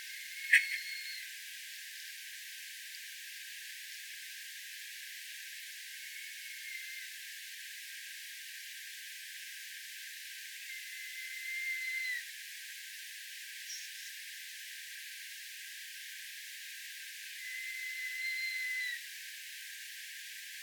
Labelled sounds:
African Harrier-Hawk (Polyboroides typus)
- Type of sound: call
- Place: City of Matlosana, Southern DC, North West, South Africa
- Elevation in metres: 1400
- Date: 2020-07-31 06:30
- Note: Bird heard calling from well wooded, rocky ravine